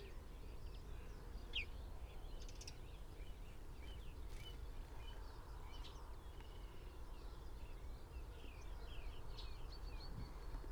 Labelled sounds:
Eurasian Tree Sparrow (Passer montanus)
- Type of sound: call